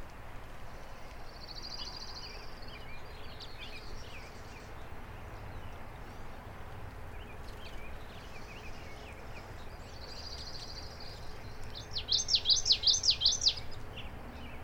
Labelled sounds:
Common Yellowthroat (Geothlypis trichas)
- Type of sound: song